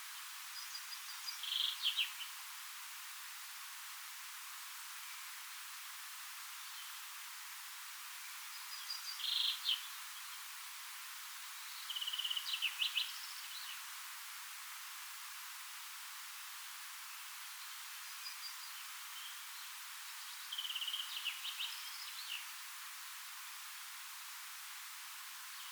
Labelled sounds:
Common Chaffinch (Fringilla coelebs)
- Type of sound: song